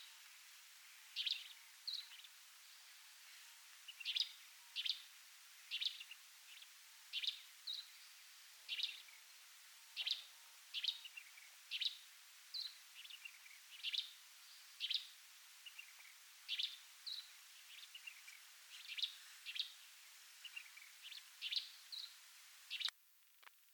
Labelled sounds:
American Grey Flycatcher (Empidonax wrightii)
- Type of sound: dawn song